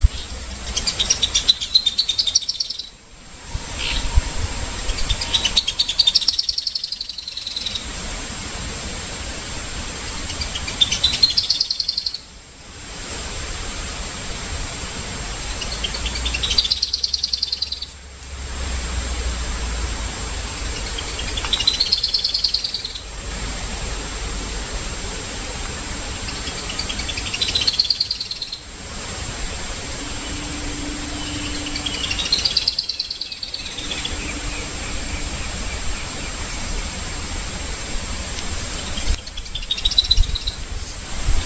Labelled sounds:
Dusky-tailed Canastero (Pseudasthenes humicola)
- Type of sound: song
- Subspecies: humicola
- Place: Mahuida, La Reina, Santiago, Chile
- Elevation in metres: 760
- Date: 2007-04-17 11:20